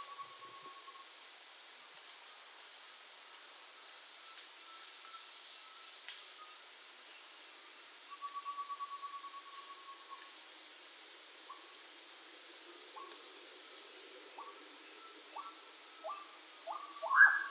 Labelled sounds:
Amazonian Pygmy Owl (Glaucidium hardyi)
- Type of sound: song